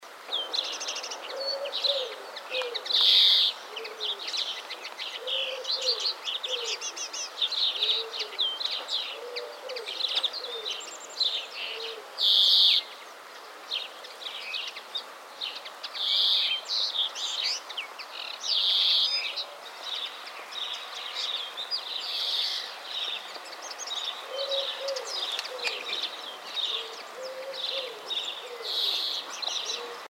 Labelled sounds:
European Greenfinch (Chloris chloris)
- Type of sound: song
- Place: Mielęcin, Gmina Krzęcin, Zachodniopomorskie, Poland
- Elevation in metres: 90
- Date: 2022-04-12 07:30